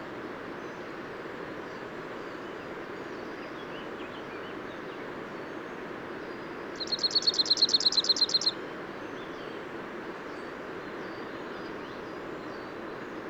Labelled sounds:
Cirl Bunting (Emberiza cirlus)
- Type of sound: song